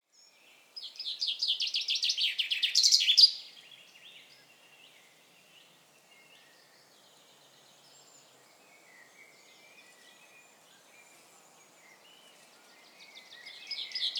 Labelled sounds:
Common Chaffinch (Fringilla coelebs)
- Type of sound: rain call, song
- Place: Sainte-Colombe-sur-Guette, Aude, Occitanie, France
- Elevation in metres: 1500
- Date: 2021-05-09 19:20